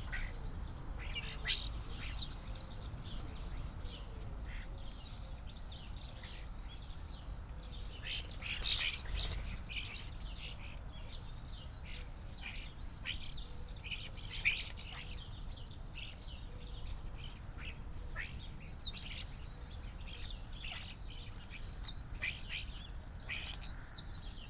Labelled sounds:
Common Starling (Sturnus vulgaris)
- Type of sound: call